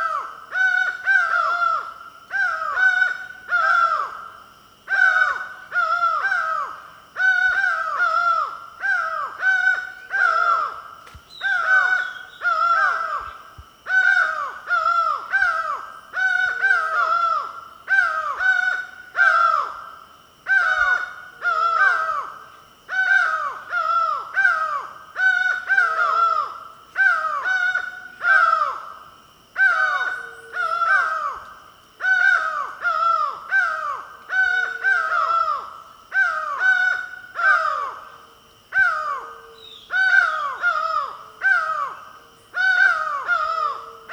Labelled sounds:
Laughing Falcon (Herpetotheres cachinnans)
- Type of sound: song